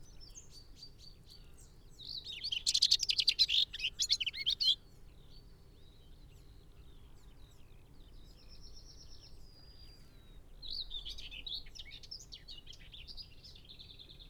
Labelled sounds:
Lesser Whitethroat (Curruca curruca)
- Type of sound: song, subsong
- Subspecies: curruca
- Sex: male
- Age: adult
- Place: Ryedale District, (near Helperthorpe), North Yorkshire, England, United Kingdom
- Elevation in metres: 100
- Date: 2022-04-29 07:07